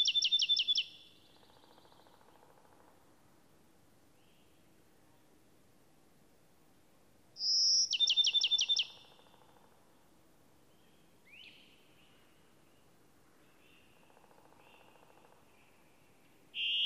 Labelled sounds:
Bachman's Sparrow (Peucaea aestivalis)
- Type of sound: song